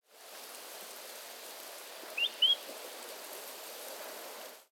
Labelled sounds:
Australian Pratincole (Stiltia isabella)
- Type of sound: call
- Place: Tibooburra, Unincorporated Far West, New South Wales, Australia
- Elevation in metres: 150
- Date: 2020-09-02 15:30
- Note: Call from a distant bird